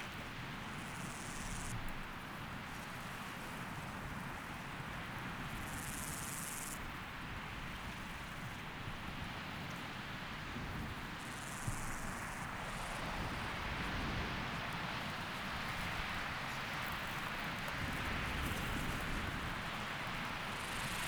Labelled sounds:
Omocestus minutus
- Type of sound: calling song
- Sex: male
- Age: adult
- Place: Constanta, N Corbu, beach and dunes, 2012-09-09 loc.2, Romania
- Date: 2012-09-09 04:06